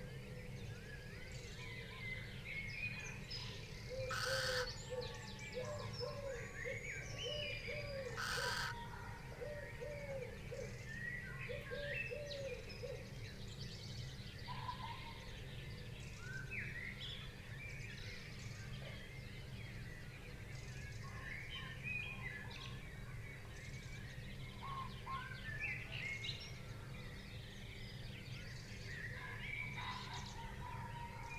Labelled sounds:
Little Owl (Athene noctua)
- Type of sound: call